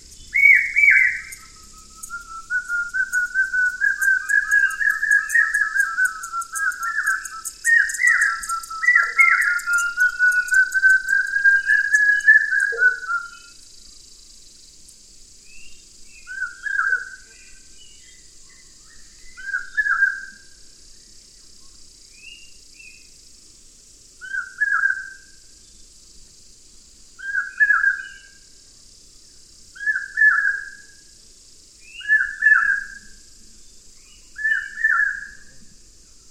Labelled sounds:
Common Hawk-Cuckoo (Hierococcyx varius)
- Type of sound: call